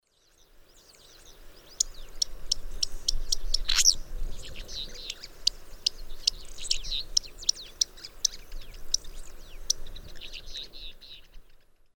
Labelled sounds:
Short-tailed Field Tyrant (Muscigralla brevicauda)
- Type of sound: flight song, display flight song
- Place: Guayas: "Ecuasal", near Salinas, Santa Elena Peninsula, Ecuador
- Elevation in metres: 10